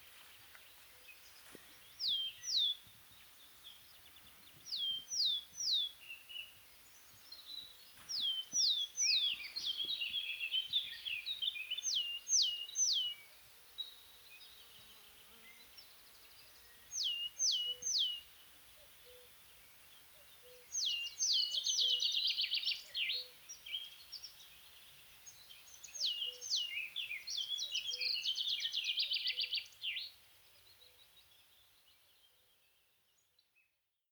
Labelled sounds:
Willow Tit (Poecile montanus)
- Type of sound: song